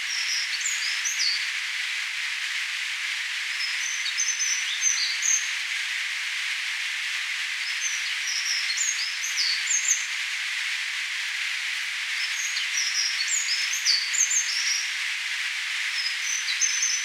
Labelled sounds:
Plumbeous Water Redstart (Phoenicurus fuliginosus)
- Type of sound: song